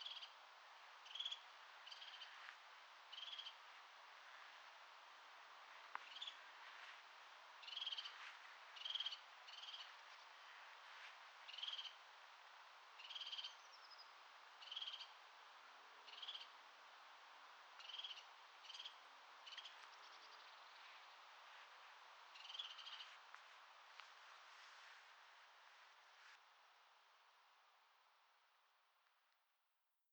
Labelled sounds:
European Crested Tit (Lophophanes cristatus)
- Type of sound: song